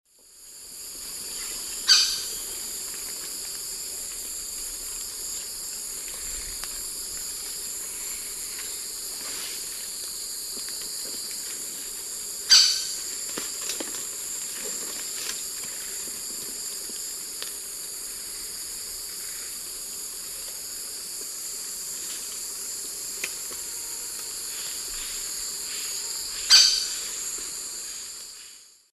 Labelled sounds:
Black-necked Red Cotinga (Phoenicircus nigricollis)
- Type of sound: call
- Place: Orellana: 'Yuturi Lodge', s-bank Río Napo, Ecuador
- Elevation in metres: 220